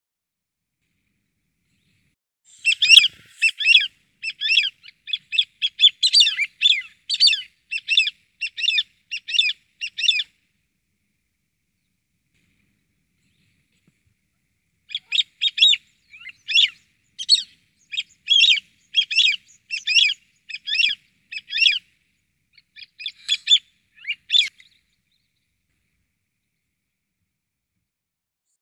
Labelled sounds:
Grey-winged Francolin (Scleroptila afra)
- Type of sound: song
- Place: Langebaan Country Estate, Western Cape, South Africa
- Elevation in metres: 10
- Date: 2017-02-20 17:00
- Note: Recorded with a Samsung phone. My kids were in the car, adding to the recording and my wife was shusshing them, but I managed to cut out most of the noise afterwards. Also reduced the wind noise some. Still right next to the car, and quite a loud bird. Calls from a small covey in strandveld habitat